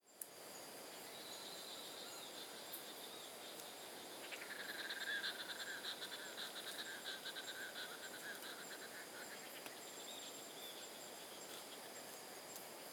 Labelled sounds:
Tropical Shearwater (Puffinus bailloni)
- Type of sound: call
- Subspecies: gunax
- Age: adult
- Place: Imapul, Vanuatu
- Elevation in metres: 240
- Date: 2021-01-10 19:24